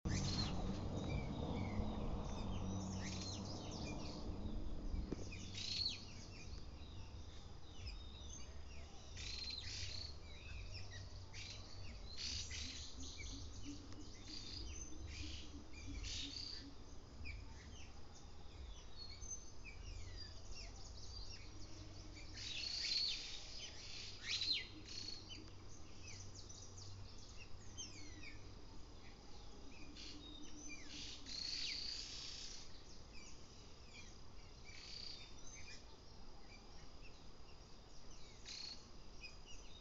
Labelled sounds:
Wayanad Laughingthrush (Pterorhinus delesserti)
- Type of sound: call
- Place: Iyerpadi, Coimbatore, Tamil Nadu, India
- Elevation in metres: 1200
- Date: 2020-11-26 08:30